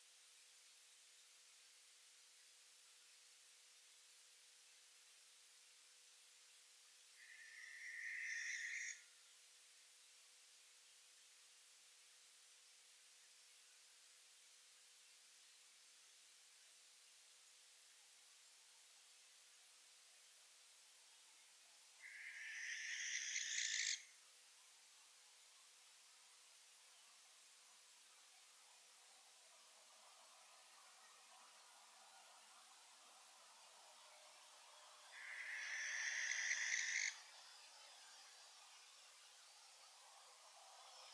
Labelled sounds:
Western Barn Owl (Tyto alba)
- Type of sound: song
- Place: Augan, Morbihan, Bretagne, France
- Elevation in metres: 90
- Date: 2018-10-15 04:00
- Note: In night